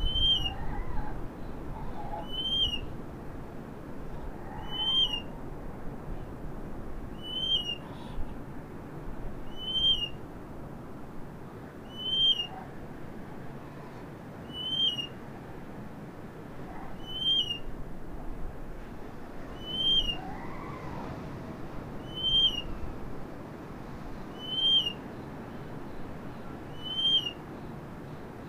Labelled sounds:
Black-bellied Storm Petrel (Fregetta tropica)
- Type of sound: song